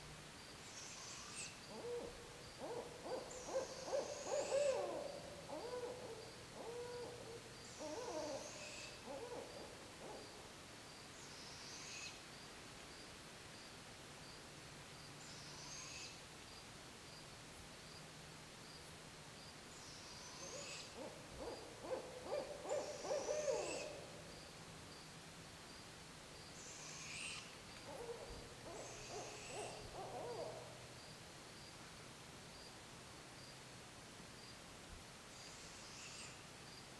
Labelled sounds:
Barred Owl (Strix varia)
- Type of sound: call, song
- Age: adult, juvenile
- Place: Eagle Hill Institute, Steuben, United States
- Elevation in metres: 70
- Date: 2023-08-23 21:05
- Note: Juvenile and adult, potentially two adults present